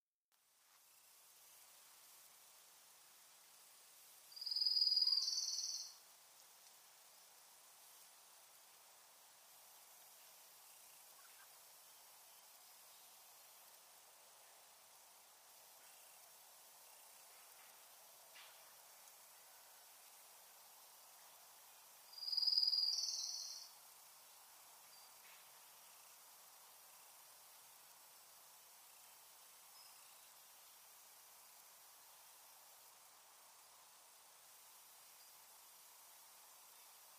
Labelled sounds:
Orange-crowned Warbler (Leiothlypis celata)
- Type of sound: song
- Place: Oregon (near Portland), Multnomah County, Oregon, United States
- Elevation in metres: 110
- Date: 2017-05-27 14:01
- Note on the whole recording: Recorded in a wooded, natural portion of a city park in SW Portland, Oregon